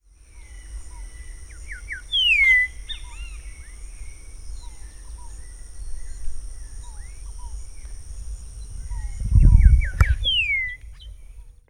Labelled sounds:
Blue-grey Saltator (Saltator coerulescens)
- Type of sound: song
- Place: Lagoa da Confusão, Tocantins, Brazil
- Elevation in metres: 180
- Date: 2016-11-14 07:00
- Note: Bush in the edge of small marsh, surrounded by woodland